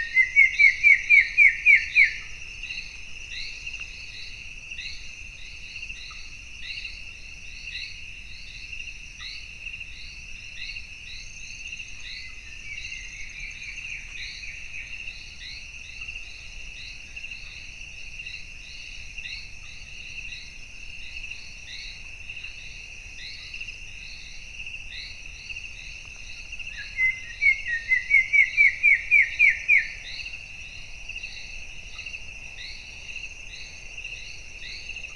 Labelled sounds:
White-browed Antpitta (Hylopezus ochroleucus)
- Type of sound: song